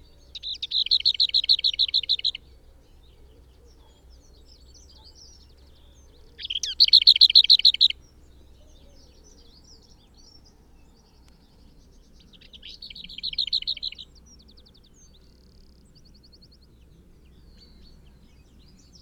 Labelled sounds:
Lesser Whitethroat (Curruca curruca)
- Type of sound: song